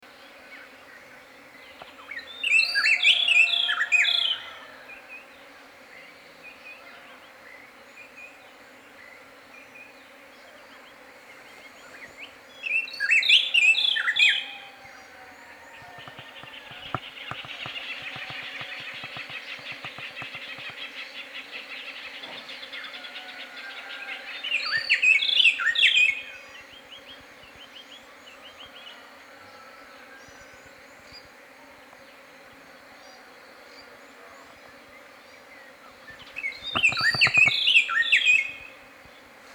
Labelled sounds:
White-browed Robin-Chat (Cossypha heuglini)
- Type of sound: song
- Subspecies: heuglini
- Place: Nchorora Spring, Lake Bogoria, Kenya
- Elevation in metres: 1000
- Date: 2018-11-04 06:20